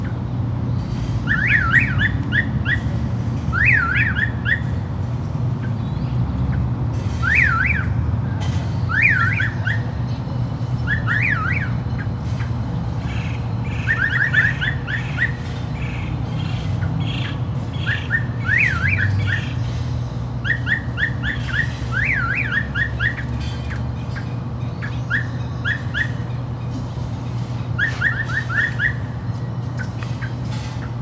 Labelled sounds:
Rufous-backed Thrush (Turdus rufopalliatus)
- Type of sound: alarm call
- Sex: female, male
- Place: Parque Estatal Cerro Punhuato, Mexico
- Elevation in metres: 2200
- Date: 2012-07-25 13:00
- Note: Subtropical shrubland/Eucalyptus plantation. In response to my presence near their fledgling. Two birds (apparently the parents), each one making a diferent call